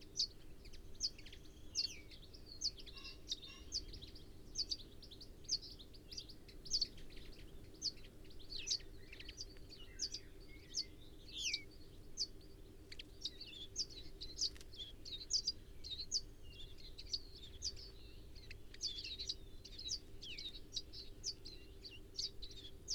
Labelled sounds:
Common Linnet (Linaria cannabina)
- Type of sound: call